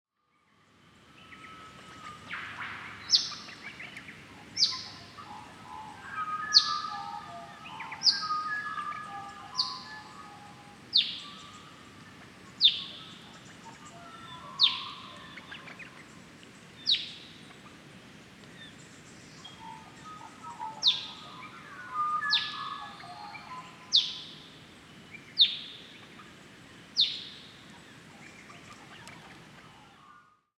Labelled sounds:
New Holland Honeyeater (Phylidonyris novaehollandiae)
- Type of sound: call
- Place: Enfield State Forest, New South Wales, Australia
- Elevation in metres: 1100
- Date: 2020-06-26 08:00